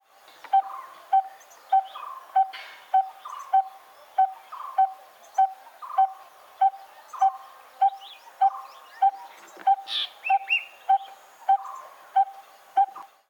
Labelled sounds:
Coppersmith Barbet (Psilopogon haemacephalus)
- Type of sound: call
- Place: Agali, Palakkad, Kerala, India
- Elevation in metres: 550
- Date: 2018-02-23 07:30